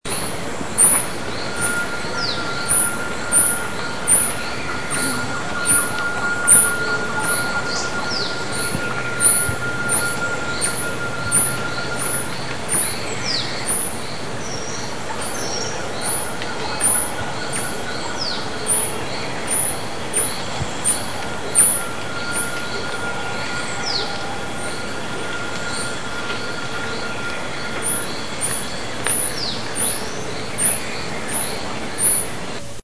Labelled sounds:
Blue-chinned Sapphire (Chlorestes notata)
- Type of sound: calls??
- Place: Serra da Aratanha, Pacatuba, state of Ceará, Brazil
- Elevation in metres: 400
- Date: 2006-03-07 16:50